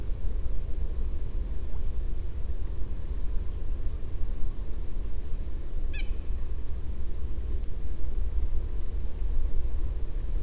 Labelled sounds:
Common Moorhen (Gallinula chloropus)
- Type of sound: call
- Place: Coddstown, Wexford, County Wexford, Ireland
- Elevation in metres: 0
- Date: 2023-11-11 02:00